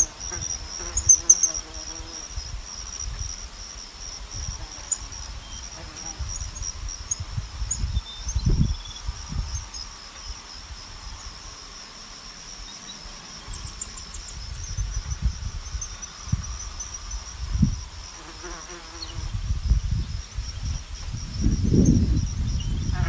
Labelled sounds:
Black-throated Sparrow (Amphispiza bilineata)